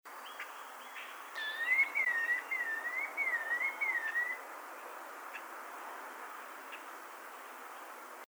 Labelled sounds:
Rufous-browed Peppershrike (Cyclarhis gujanensis)
- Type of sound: call
- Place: Jardin Botanico Santa Cruz, Bolivia
- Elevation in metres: 400
- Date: 2007-06-29 07:30
- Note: Natural call from a bird at edge of pond